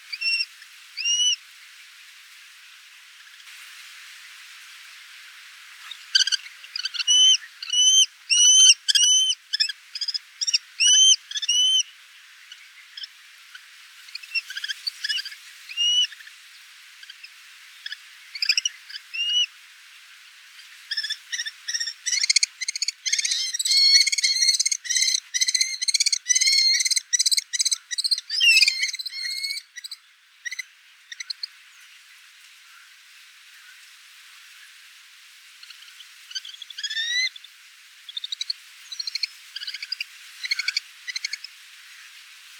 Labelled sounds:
Red-footed Falcon (Falco vespertinus)
- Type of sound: call